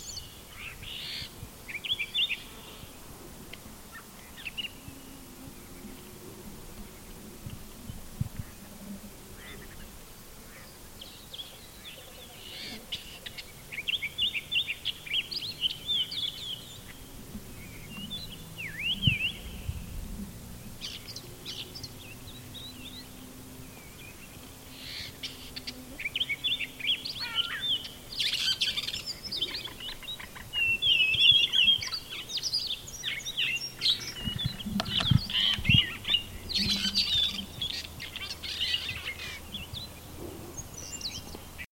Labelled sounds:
Mocking Cliff Chat (Thamnolaea cinnamomeiventris)
- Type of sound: song